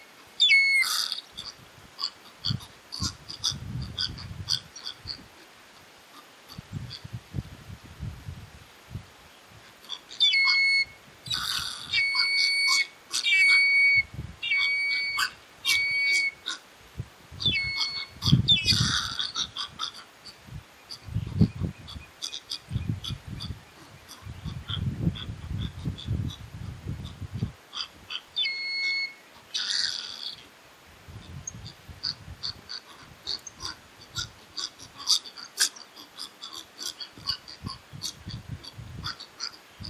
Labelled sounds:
Whistling Heron (Syrigma sibilatrix)